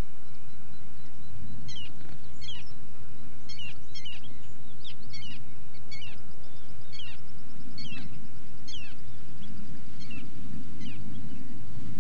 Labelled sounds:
Arctic Tern (Sterna paradisaea)
- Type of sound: flight call